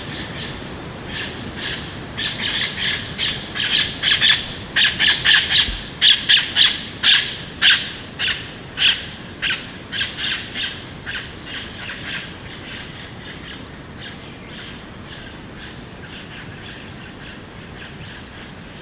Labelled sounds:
Scaly-headed Parrot (Pionus maximiliani)
- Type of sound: song
- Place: PP Urugua-i, Misiones, Argentina
- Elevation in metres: 320
- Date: 2018-12-02 12:00